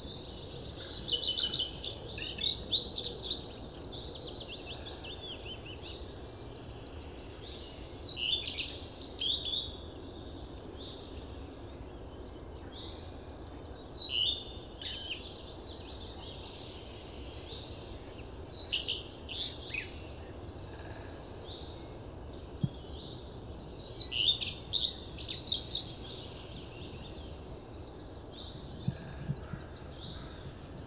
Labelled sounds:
Common Redstart (Phoenicurus phoenicurus)
- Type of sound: song